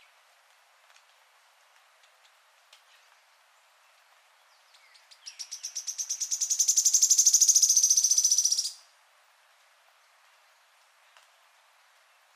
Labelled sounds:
Sharp-tailed Streamcreeper (Lochmias nematura)
- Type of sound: song